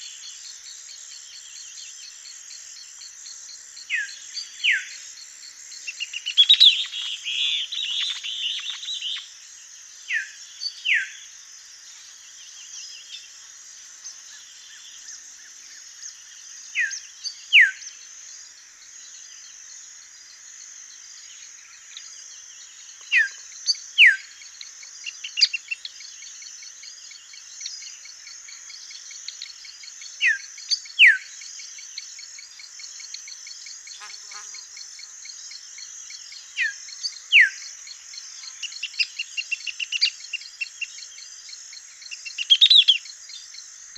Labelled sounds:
Mouse-colored Tyrannulet (Phaeomyias murina)
- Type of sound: song